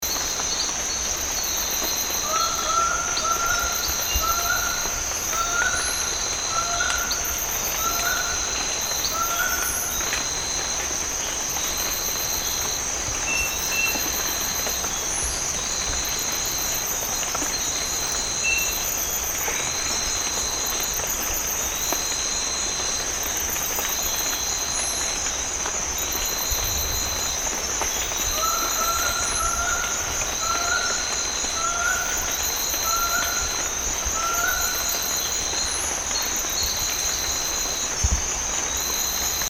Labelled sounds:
Slaty-backed Forest Falcon (Micrastur mirandollei)
- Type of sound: song
- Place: Manaus, Amazonas, Brazil
- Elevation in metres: 120
- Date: 2022-09-10 07:00